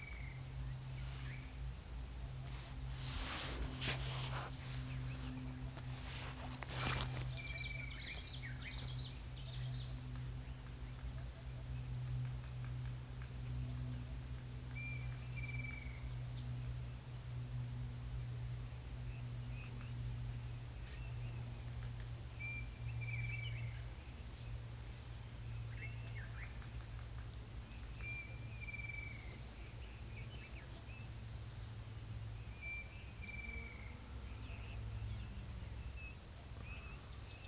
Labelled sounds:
Striped Kingfisher (Halcyon chelicuti)
- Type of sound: call